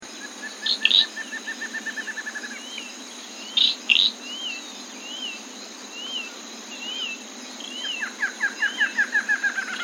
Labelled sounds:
White-bellied Seedeater (Sporophila leucoptera)
- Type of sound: song
- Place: Near Trinidad, along the road to Santa Cruz, Beni, Bolivia
- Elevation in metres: 125
- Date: 1997-02-18 17:30